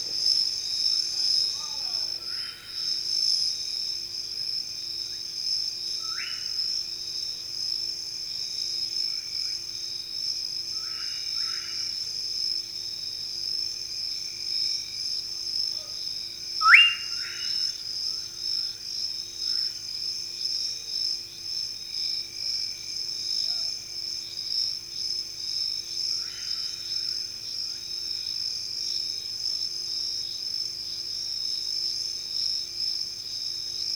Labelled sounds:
Pale-browed Tinamou (Crypturellus transfasciatus)
- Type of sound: song